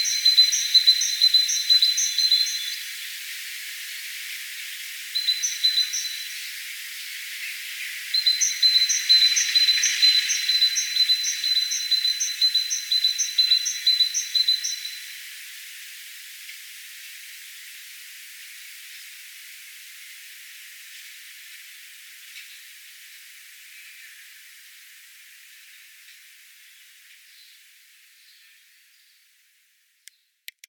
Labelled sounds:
Great Tit (Parus major)
- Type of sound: song